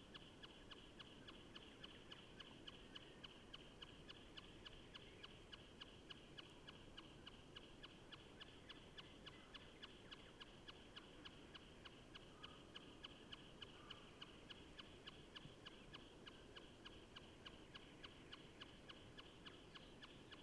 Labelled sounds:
Common Snipe (Gallinago gallinago)
- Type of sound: call